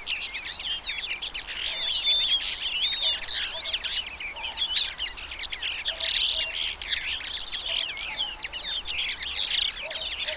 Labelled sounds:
Common Linnet (Linaria cannabina)
- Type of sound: subsong